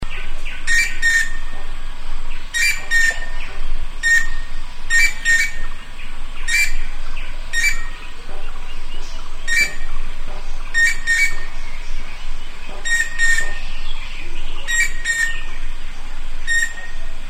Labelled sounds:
Chestnut-winged Cuckoo (Clamator coromandus)
- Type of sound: song
- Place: Tea estate near Kaziranga National Park, India
- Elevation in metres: 100
- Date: 2011-04-14 06:10